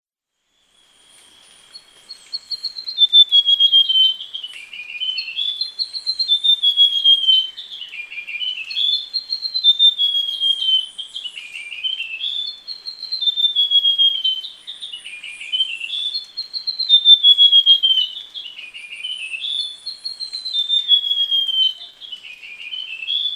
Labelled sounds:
Russet-crowned Warbler (Myiothlypis coronata)
- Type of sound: song
- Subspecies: elata
- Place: Tandayapa Valley, Pichincha, Ecuador
- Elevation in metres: 1800
- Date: 2012-01-14 7:50
- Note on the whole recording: Natural vocalization of pair